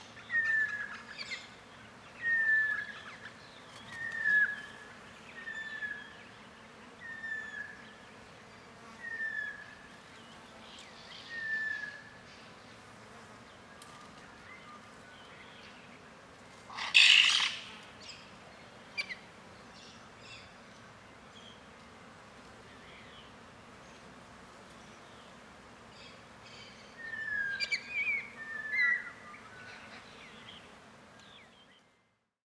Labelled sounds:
White-winged Chough (Corcorax melanorhamphos)
- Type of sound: call